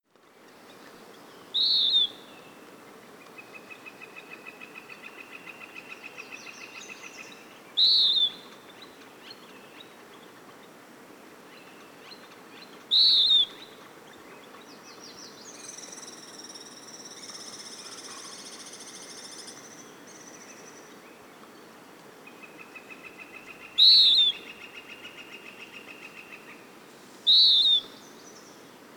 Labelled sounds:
Western Wood Pewee (Contopus sordidulus)
- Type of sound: song
- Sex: male, uncertain
- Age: adult
- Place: Pemberton Meadows, British Columbia, Canada
- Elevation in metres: 240
- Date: 1989-07-09 11:00
- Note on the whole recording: Waterfall in background. Two Sennheiser directional microphones, stereo. Analog recording with cassette tape